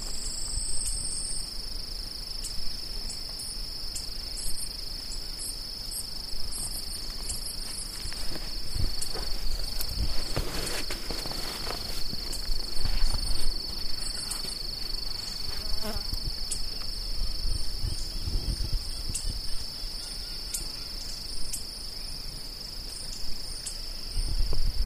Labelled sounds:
Rusty-browed Warbling Finch (Microspingus erythrophrys)